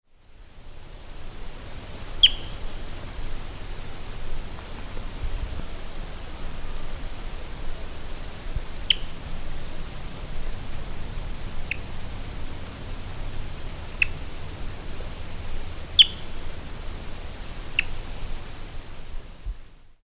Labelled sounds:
Pearly-vented Tody-Tyrant (Hemitriccus margaritaceiventer)
- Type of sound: call
- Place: Argentina Acambuco, Tartagal, Salta, Argentina
- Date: 2005-05-07